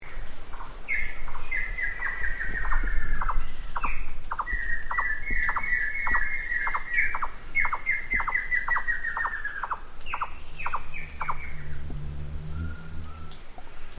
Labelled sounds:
Manu Antbird (Cercomacra manu)
- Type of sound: call
- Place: Manu Learning Center, Madre de Dios, Peru
- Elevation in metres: 500
- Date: 2011-06-17 08:26
- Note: Call sequence. In the Guadua bamboo area 1km from the main lodge grounds